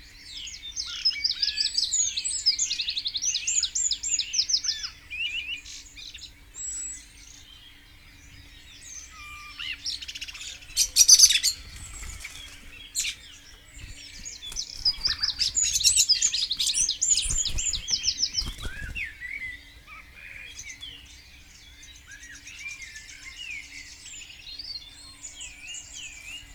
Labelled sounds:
Common Blackbird (Turdus merula)
- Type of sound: song